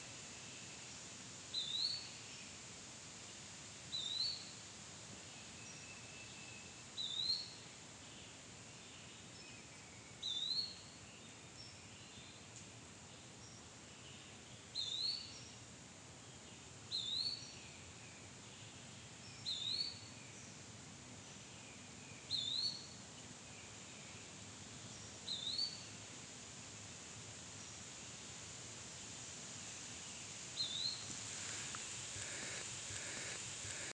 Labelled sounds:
Eastern Wood Pewee (Contopus virens)
- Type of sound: song